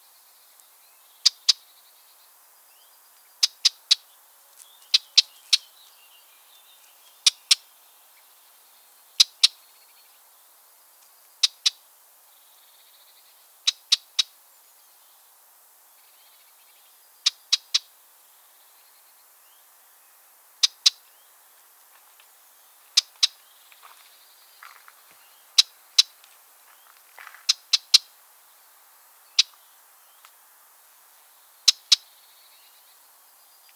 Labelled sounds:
Red-backed Shrike (Lanius collurio)